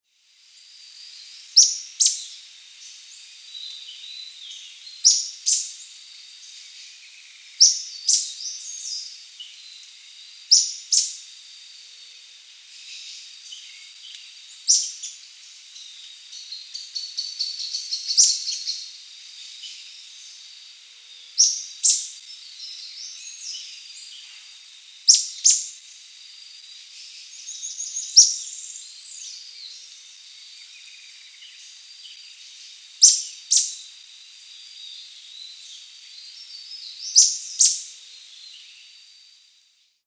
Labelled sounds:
Lesser Woodcreeper (Xiphorhynchus fuscus)
- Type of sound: call
- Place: Monumento Moises Bertoni, Alto Parana, Paraguay
- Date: 2000-09-23